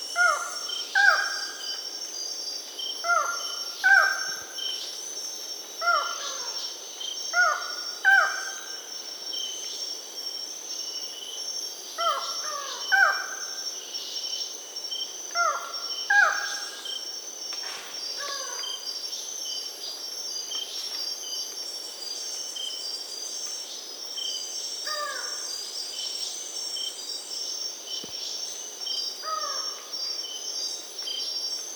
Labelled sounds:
Lined Forest Falcon (Micrastur gilvicollis)
- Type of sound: song